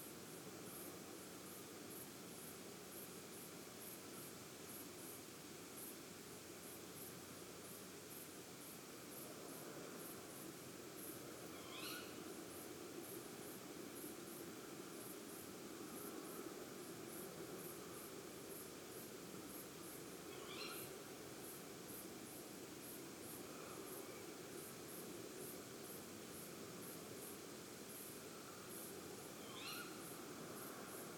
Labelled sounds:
Tawny Owl (Strix aluco)
- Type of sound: call